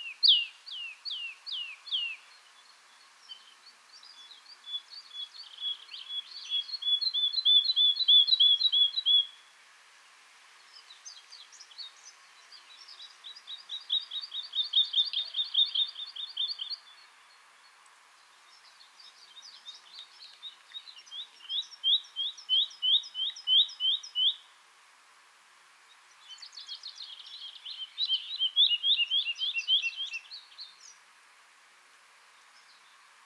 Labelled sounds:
Woodlark (Lullula arborea)
- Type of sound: song